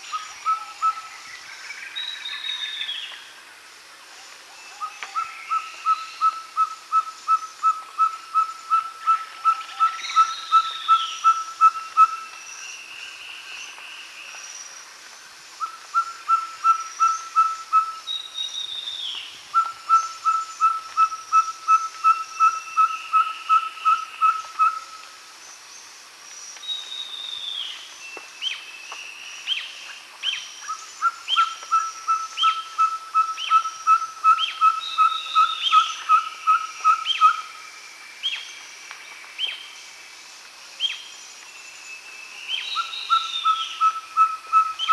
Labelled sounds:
Ferruginous Pygmy Owl (Glaucidium brasilianum)
- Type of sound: song